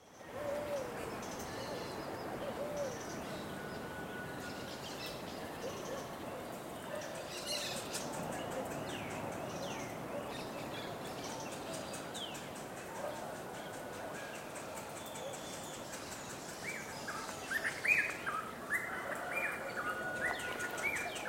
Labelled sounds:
Rufous-backed Wren (Campylorhynchus capistratus)
- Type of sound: call
- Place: Guanacaste, Costa Rica
- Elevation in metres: 10
- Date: 2015-03-28 06:00